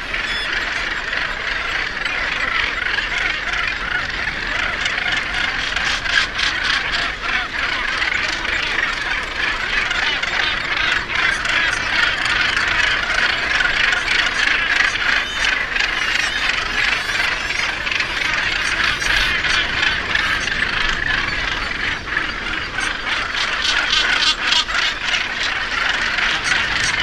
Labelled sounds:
Northern Gannet (Morus bassanus)